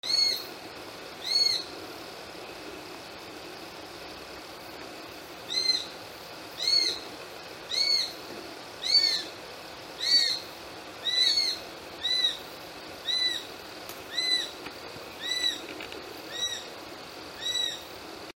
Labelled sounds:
Eurasian Sparrowhawk (Accipiter nisus)
- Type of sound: begging call, call
- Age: juvenile
- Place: Aboim da Nóbrega, Vila Verde, Braga, Portugal
- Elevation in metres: 500
- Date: 2015-08-20 10:30
- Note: Two small Eurasian Sparrowhawk are fed into 20-minute periods, near Camping of Aboim da Nobrega, Vila Verde, Portugal